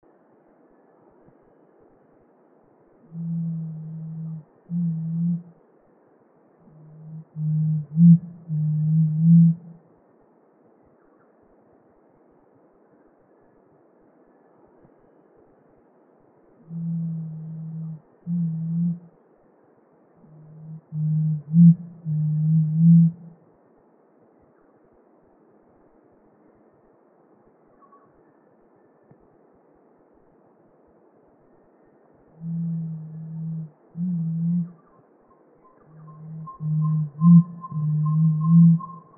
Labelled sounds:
Bare-faced Curassow (Crax fasciolata)
- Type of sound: song
- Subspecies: pinima
- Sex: male
- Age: adult
- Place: Centro Novo do Maranhão, State of Maranhão, Brazil
- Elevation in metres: 220
- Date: 2019-12-02 05:00
- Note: Amplified recording and applied noise reduction